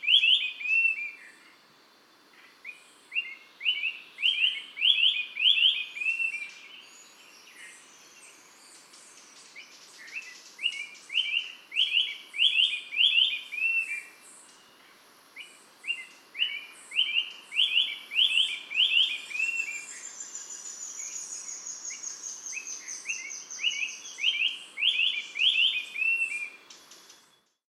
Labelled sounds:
Bright-rumped Attila (Attila spadiceus)